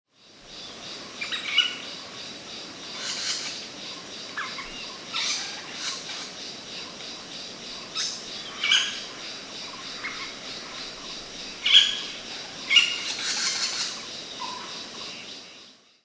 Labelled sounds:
Greater Yellownape (Chrysophlegma flavinucha)
- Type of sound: call
- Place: Fraser's Hill, Pahang, Malaysia
- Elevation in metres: 1200
- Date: 2014-03-11 08:30